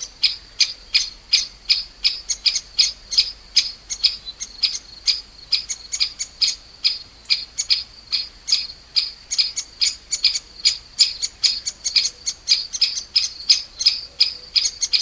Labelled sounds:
Great Spotted Woodpecker (Dendrocopos major)